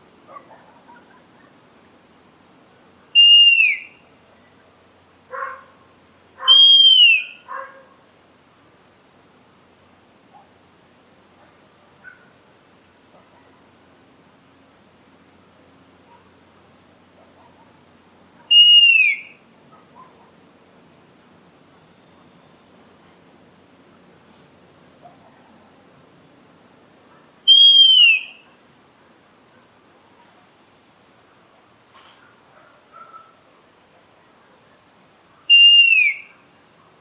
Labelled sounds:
Striped Owl (Asio clamator)